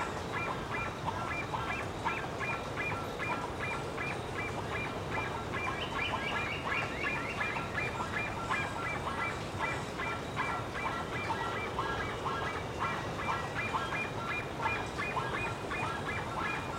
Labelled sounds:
Cauca Guan (Penelope perspicax)
- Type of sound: alarm call